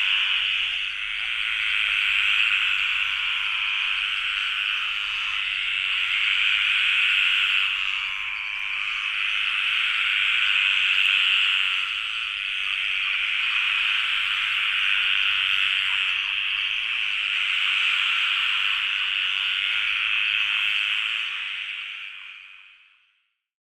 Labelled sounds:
Dainty Green Tree Frog (Ranoidea gracilenta)
- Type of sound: advertisement call